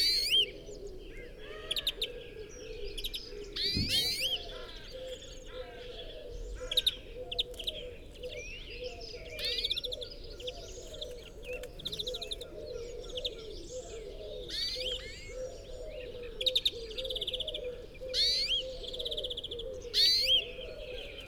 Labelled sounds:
European Greenfinch (Chloris chloris)
- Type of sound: call